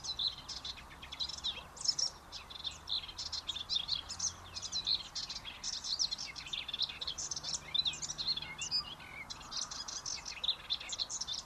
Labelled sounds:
Melodious Warbler (Hippolais polyglotta)
- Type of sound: song